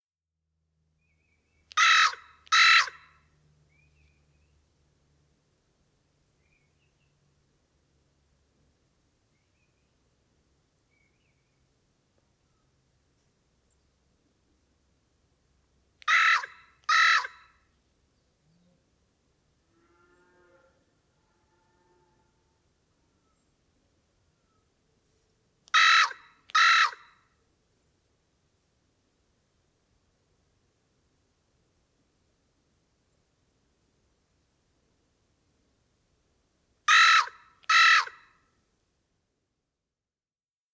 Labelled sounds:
Carrion Crow (Corvus corone)
- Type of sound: call
- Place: Osona (near Tavertet), Barcelona, Catalunya, Spain
- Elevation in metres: 850
- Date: 2020-01-26 11:05